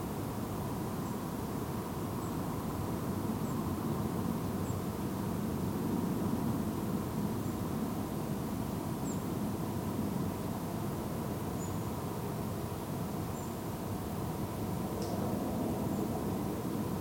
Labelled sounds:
European Robin (Erithacus rubecula)
- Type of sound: nocturnal flight call
- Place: Kalmthout, Antwerpen, Vlaanderen, Belgium
- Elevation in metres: 20
- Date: 2020-10-14 02:00